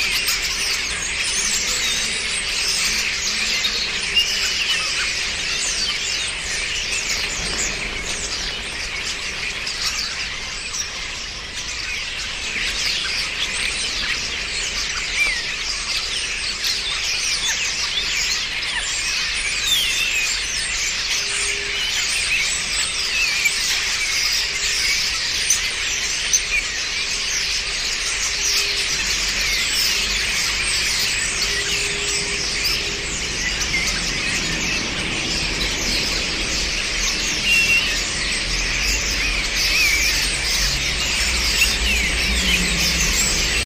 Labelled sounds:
Common Starling (Sturnus vulgaris)
- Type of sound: call